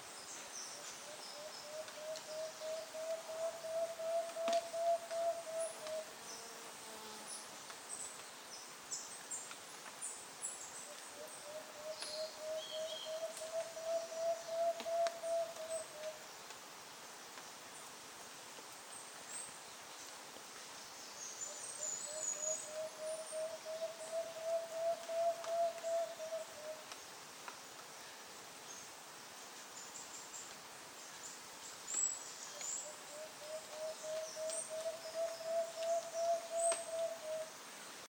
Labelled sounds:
Plain-backed Antpitta (Grallaria haplonota)
- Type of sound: song